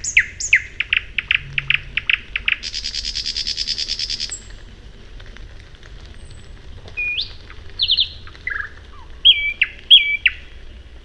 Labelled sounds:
Thrush Nightingale (Luscinia luscinia)
- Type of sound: song